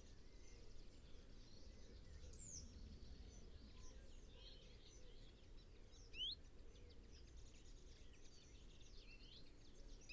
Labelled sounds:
Common Chiffchaff (Phylloscopus collybita)
- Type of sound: call